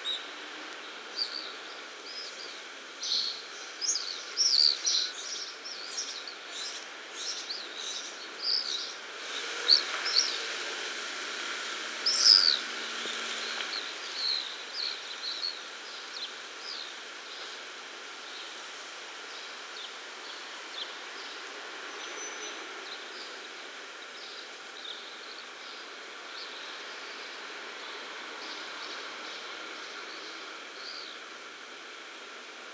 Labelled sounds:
Pacific Swift (Apus pacificus)
- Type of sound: flight call